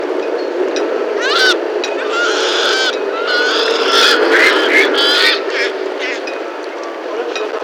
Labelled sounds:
Audouin's Gull (Ichthyaetus audouinii)
- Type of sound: call
- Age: adult
- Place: Sari-Solenzara, Corse-du-Sud, Corse, France
- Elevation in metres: 0
- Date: 2021-03-04 16:30